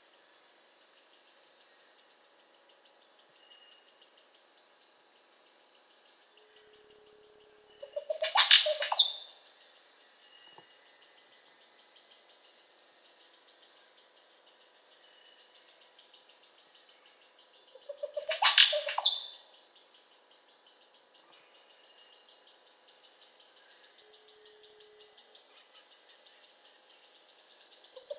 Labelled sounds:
Dusky-green Oropendola (Psarocolius atrovirens)
- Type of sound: song